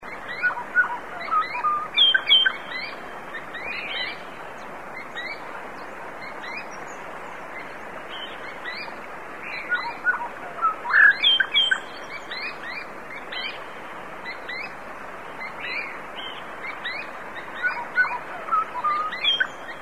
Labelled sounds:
Golden-winged Cacique (Cacicus chrysopterus)
- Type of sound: song
- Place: Alarachi, Tarija, Bolivia
- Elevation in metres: 1850
- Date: 2004-05-09 6:40